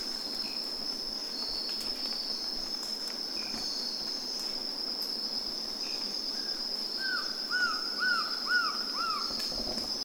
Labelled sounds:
Black-throated Trogon (Trogon rufus)
- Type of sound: song